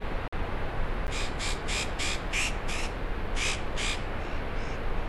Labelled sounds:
Spotted Nutcracker (Nucifraga caryocatactes)
- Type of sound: call
- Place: Sölden (near Solden), Imst District, Tyrol, Austria
- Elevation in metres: 1700
- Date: 2014-07-31 15:32